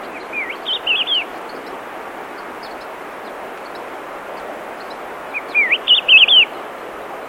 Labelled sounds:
Brown-cheeked Laughingthrush (Trochalopteron henrici)
- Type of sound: song
- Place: Lulang, Xizang, China
- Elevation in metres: 2900
- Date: 2014-07-15 11:00